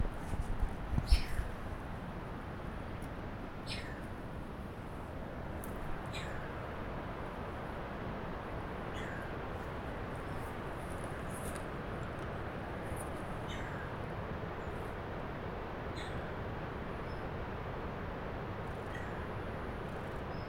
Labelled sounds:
Rwenzori Turaco (Gallirex johnstoni)
- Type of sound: call
- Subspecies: johnstoni
- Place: Rwenzori Mountains, Western Region, Uganda
- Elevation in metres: 2800
- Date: 2023-06-27 10:00